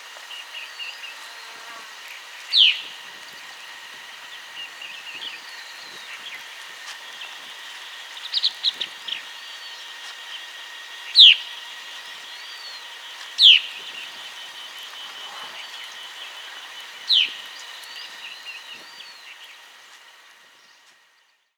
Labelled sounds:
White-browed Laughingthrush (Pterorhinus sannio)
- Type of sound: call